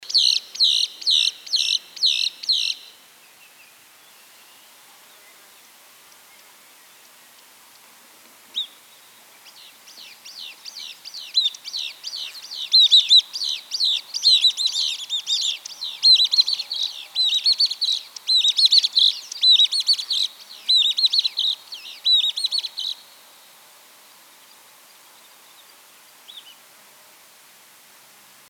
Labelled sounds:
Cape Rockjumper (Chaetops frenatus)
- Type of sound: call, song
- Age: adult
- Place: Theewaterskloof Local Municipality, Overberg District Municipality, Western Cape, South Africa
- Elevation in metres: 550
- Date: 2019-10-19 08:03